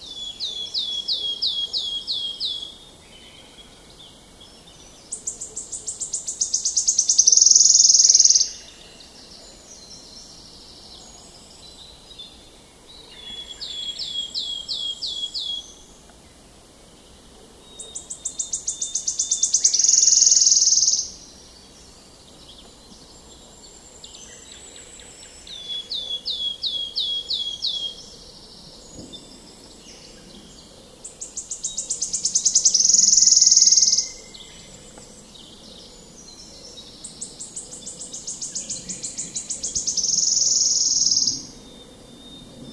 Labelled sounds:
Wood Warbler (Phylloscopus sibilatrix)
- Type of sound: song